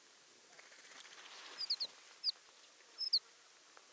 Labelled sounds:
Horned Lark (Eremophila alpestris)
- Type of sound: flight call
- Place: Chandmani, Khovd, Mongolia
- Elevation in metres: 3400
- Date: 2022-10-02 07:30